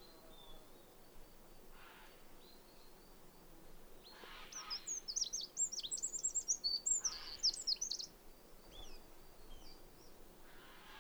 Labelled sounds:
Eurasian Wren (Troglodytes troglodytes)
- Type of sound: song